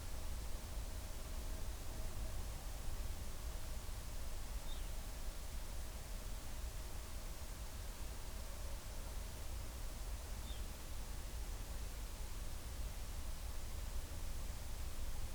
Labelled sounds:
Little Ringed Plover (Charadrius dubius)
- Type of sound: nocturnal flight call
- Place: Lasseubetat, Pyrénées-Atlantiques, Nouvelle-Aquitaine, France
- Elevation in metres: 300
- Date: 2021-07-02 05:00